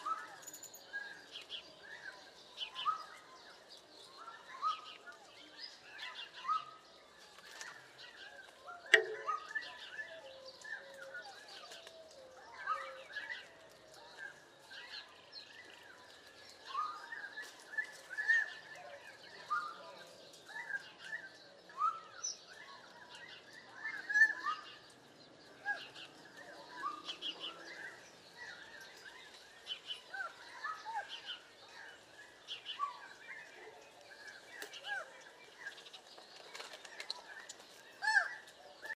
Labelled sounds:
Sinaloa Crow (Corvus sinaloae)
- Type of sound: call